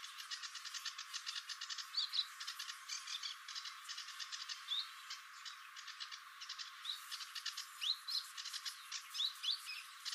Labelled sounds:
Sedge Warbler (Acrocephalus schoenobaenus)
- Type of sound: song